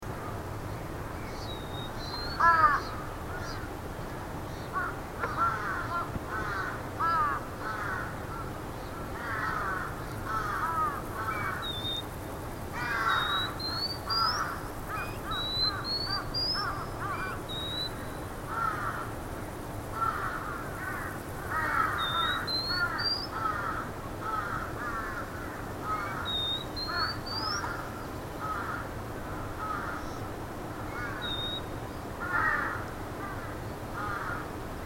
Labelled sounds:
Wallcreeper (Tichodroma muraria)
- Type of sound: song
- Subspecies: nepalensis
- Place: near Gawacun and Qiujixiang, Sichuan, China
- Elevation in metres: 2700
- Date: 2014-07-18 14:55
- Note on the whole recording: Male on upper part of relatively low roadside cliff, with a juvenile nearby. Sunny weather. Recorded with internal microphone of Edirol R09-HR